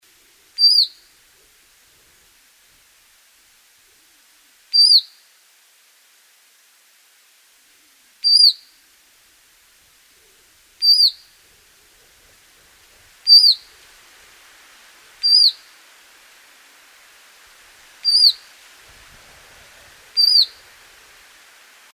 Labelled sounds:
White-collared Jay (Cyanolyca viridicyanus)
- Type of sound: call
- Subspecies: jolyaea
- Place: 5 km west of Leimebamba, Amazonas, Peru
- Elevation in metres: 2500
- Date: 2002-10-08 15:00